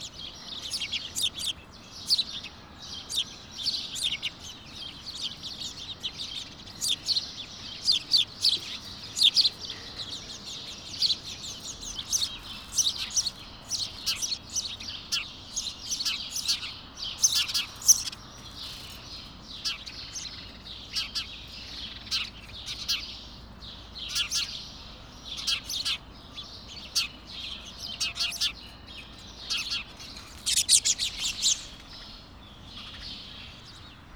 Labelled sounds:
Italian Sparrow (Passer italiae)
- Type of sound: call